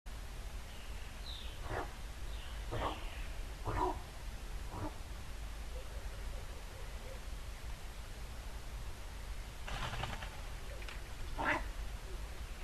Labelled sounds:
Northern Bald Ibis (Geronticus eremita)
- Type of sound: call
- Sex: female, male
- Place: frontera, cádiz, andalucía, Spain
- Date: 2017-03-01